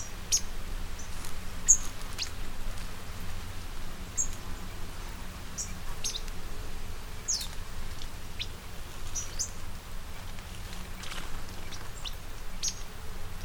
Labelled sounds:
White-crowned Sparrow (Zonotrichia leucophrys)
- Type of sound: call